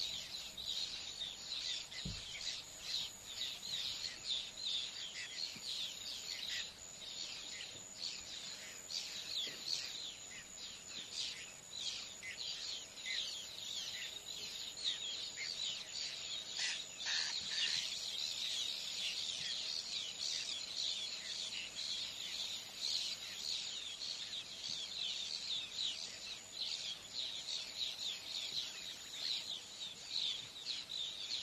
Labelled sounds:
Whiskered Tern (Chlidonias hybrida)